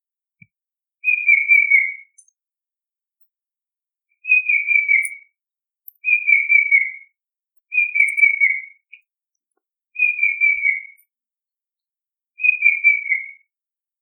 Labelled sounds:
Banded Bay Cuckoo (Cacomantis sonneratii)
- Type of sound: call
- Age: adult
- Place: Munderi, Kannur, Kerala, India
- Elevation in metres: 20
- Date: 2019-09-04 11:57